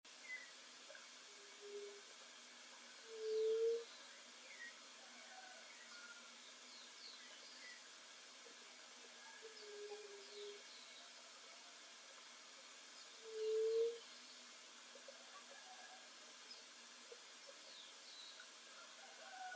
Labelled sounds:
White-tipped Dove (Leptotila verreauxi)
- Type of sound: song
- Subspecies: decipiens
- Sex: male
- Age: adult
- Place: Apolo, Franz Tamayo, La Paz Department, Bolivia
- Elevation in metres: 1400
- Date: 2023-10-26 05:46
- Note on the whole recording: not seen; interval shortened at 0:34; at least two birds singing; shortened again at 1:31, may be different individuals